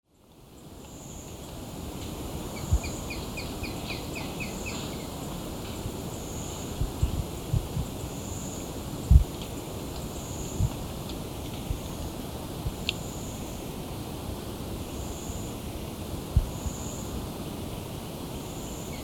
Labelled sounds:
Plain-breasted Hawk (Accipiter ventralis)
- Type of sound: call
- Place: Imbabura: Hda La Florida, Ecuador
- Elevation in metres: 2370
- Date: 2002-09-09 13:30